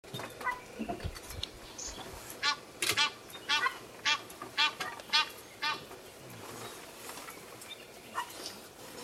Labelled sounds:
Egyptian Goose (Alopochen aegyptiaca)
- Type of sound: call
- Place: Kruger Park, Ehlanzeni, Mpumalanga, South Africa
- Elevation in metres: 300
- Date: 2015-11-15 10:30